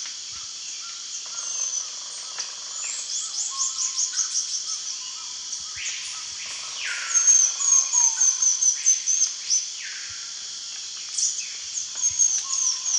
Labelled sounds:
White-eyed Stipplethroat (Epinecrophylla leucophthalma)